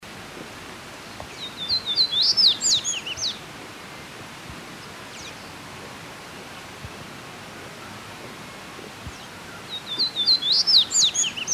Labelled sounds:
Yellow-bellied Seedeater (Sporophila nigricollis)
- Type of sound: song
- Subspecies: nigricollis
- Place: Antioquia: below Méjico, Colombia
- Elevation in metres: 2100
- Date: 2004-08-20 14:00